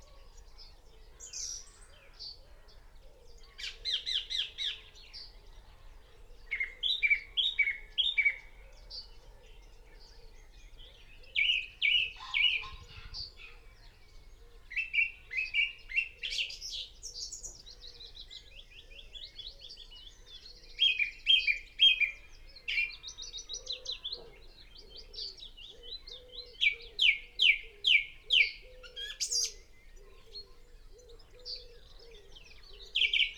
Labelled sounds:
Song Thrush (Turdus philomelos)
- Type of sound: song